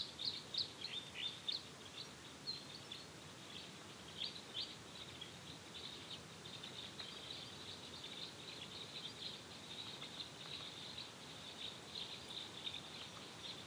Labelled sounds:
Red Crossbill (Loxia curvirostra)
- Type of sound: flight call